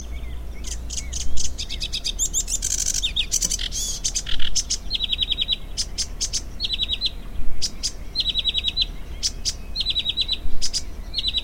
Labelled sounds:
Sedge Warbler (Acrocephalus schoenobaenus)
- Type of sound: song
- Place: Brensholmen, Norway
- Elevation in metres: 30
- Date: 2010-07-15 23:55
- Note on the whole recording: Midnight Sun!